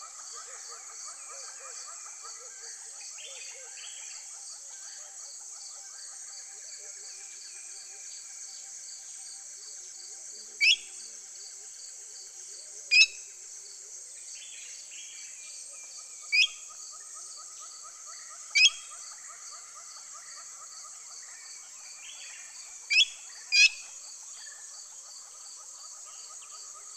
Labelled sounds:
Brown-necked Parrot (Poicephalus fuscicollis)
- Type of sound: call